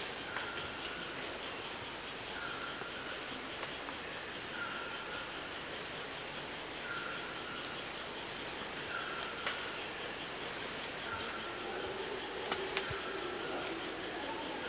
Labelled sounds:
Band-tailed Barbthroat (Threnetes ruckeri)
- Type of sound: song